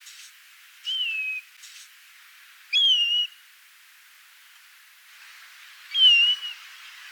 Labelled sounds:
Grey Plover (Pluvialis squatarola)
- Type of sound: call
- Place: Trappola marsh, Alberese, Grosseto, Italy
- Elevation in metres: 0
- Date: 2006-09-30 18:00
- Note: first call on the ground, then in flight